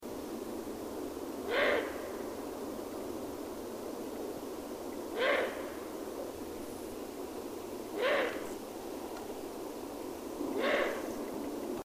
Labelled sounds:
Eurasian Eagle-Owl (Bubo bubo)
- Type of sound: call
- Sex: female
- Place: Karlsborg, Västergötland, Sweden
- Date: 2008-02-19